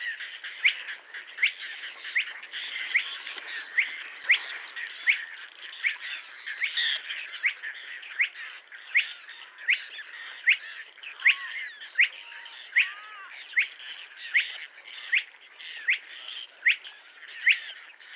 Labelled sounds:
Spotted Crake (Porzana porzana)
- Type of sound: song
- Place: Saint-Joachim, Loire-Atlantique, Pays de la Loire, France
- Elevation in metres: 0
- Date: 2019-06-09 01:00